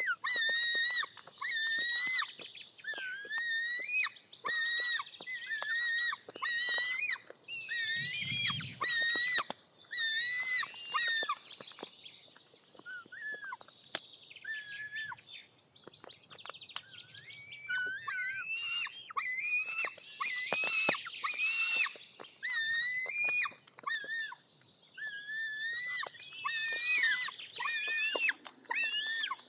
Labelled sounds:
White-tailed Eagle (Haliaeetus albicilla)
- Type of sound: begging call